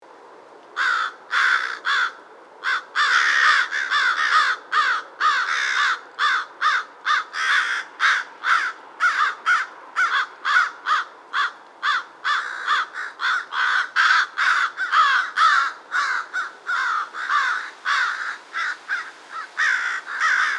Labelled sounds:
American Crow (Corvus brachyrhynchos)
- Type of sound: call
- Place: Powderhorn Park, Minneapolis, Hennepin, Minnesota, United States
- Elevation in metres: 260
- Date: 2013-11-08 14:02
- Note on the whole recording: Calls from a flock of approximately 30 birds in a large elm tree in residential neighborhood. Windy. Recorded with parabolic mic and Olympus LS-10S